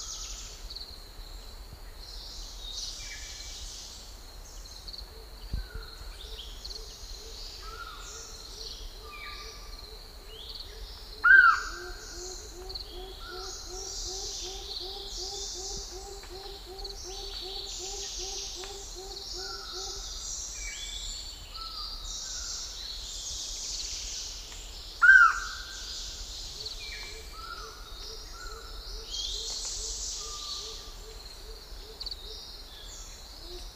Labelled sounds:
Sao Tome Scops Owl (Otus hartlaubi)
- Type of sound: song